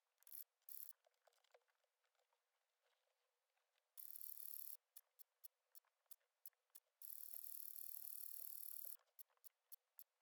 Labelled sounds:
Caribbean meadow katydid (Conocephalus cinereus)
- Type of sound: calling song
- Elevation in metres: 5
- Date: 2022-11-27 05:33